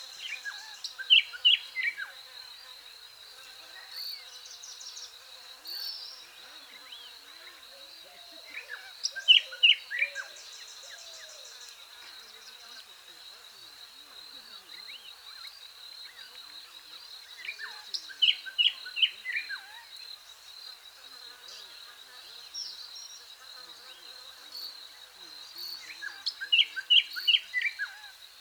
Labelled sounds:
Blue Mockingbird (Melanotis caerulescens)
- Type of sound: song
- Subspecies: caerulescens
- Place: Tlalixtac de Cabrera, Tlalixtac de Cabrera, Oaxaca, Mexico
- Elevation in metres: 1600
- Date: 2022-07-03 09:25